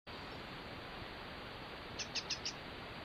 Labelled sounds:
Sardinian Warbler (Curruca melanocephala)
- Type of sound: call
- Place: ruta del agua, guillena, sevilla, andalucía, Spain
- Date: 2015-06-03
- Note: Bosque mediterráneo con acebuches, algunos pinos y algunas quercíneas. hay buen matorral de sotobosque y el suelo es rocoso y escarpado